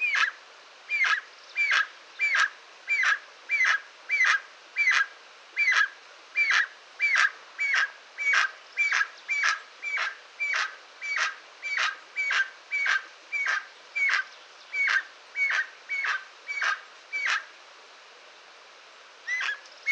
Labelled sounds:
Red-faced Guan (Penelope dabbenei)
- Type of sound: call